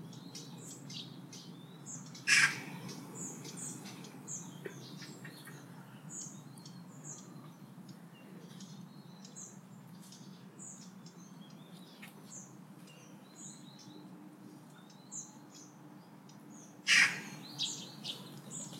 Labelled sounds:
Spotted Flycatcher (Muscicapa striata)
- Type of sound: call